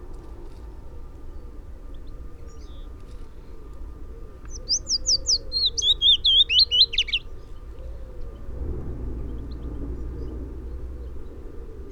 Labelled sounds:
Willow Warbler (Phylloscopus trochilus)
- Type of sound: call